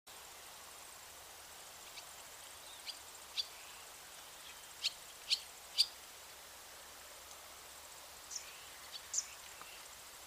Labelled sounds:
Barn Swallow (Hirundo rustica)
- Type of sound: flight call
- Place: bollullos par del condado, huelva, andalucía, Spain
- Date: 2016-06-25